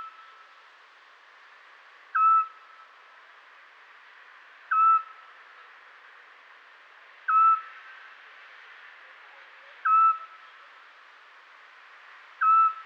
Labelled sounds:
Eurasian Scops Owl (Otus scops)
- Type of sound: song